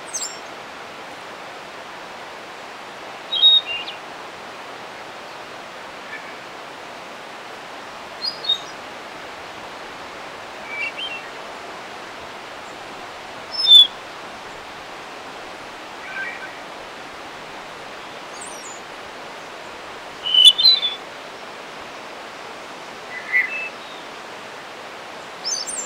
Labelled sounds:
Ruddy-capped Nightingale-Thrush (Catharus frantzii)
- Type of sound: song